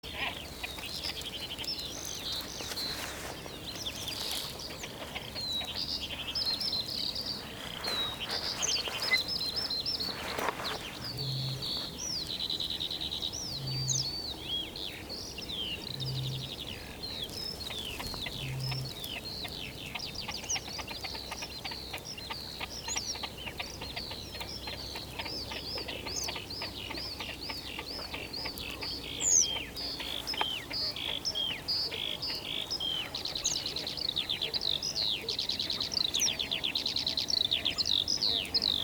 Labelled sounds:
Eurasian Skylark (Alauda arvensis)
- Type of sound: song
- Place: Abzelilovskiy rayon, Respublika Bashkortostan, Russian Federation
- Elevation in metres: 400
- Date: 2016-05-06 08:30